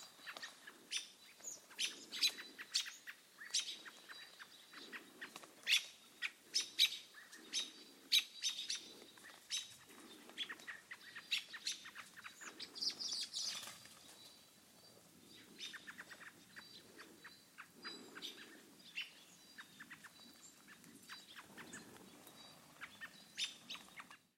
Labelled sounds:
American Robin (Turdus migratorius)